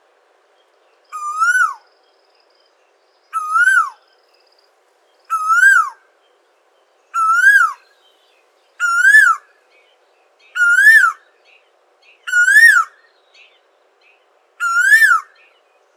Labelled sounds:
Asian Koel (Eudynamys scolopaceus)
- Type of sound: song